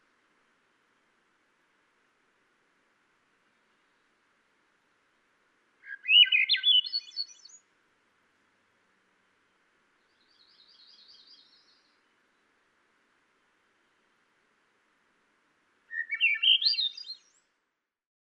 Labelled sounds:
Swainson's Thrush (Catharus ustulatus)
- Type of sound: song